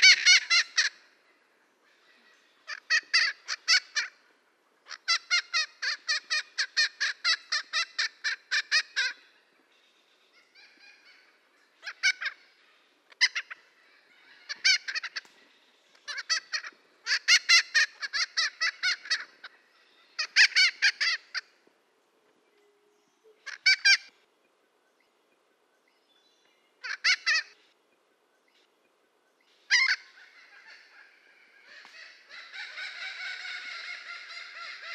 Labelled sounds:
Thick-billed Parrot (Rhynchopsitta pachyrhyncha)
- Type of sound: call